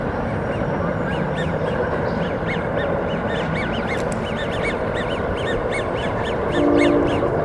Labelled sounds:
American Wigeon (Mareca americana)
- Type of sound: call
- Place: Point Pleasant Beach, Ocean County, New Jersey, United States
- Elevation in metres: 0
- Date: 2020-11-06 09:00